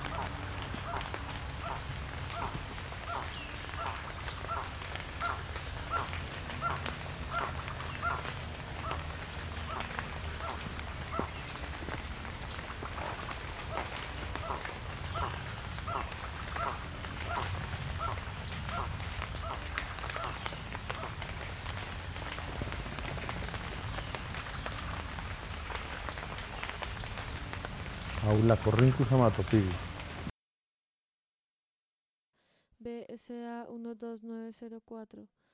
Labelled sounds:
Crimson-rumped Toucanet (Aulacorhynchus haematopygus)
- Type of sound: song